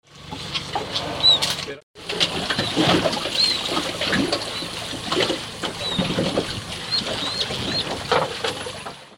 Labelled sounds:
Sabine's Gull (Xema sabini)
- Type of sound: flight call
- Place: Los Cobanos (10 KM offshore; dept. Sonsonate), El Salvador
- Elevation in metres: 0
- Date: 2009-10-29
- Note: motor noises and camera clicks. Recording is filtered. Not great, I know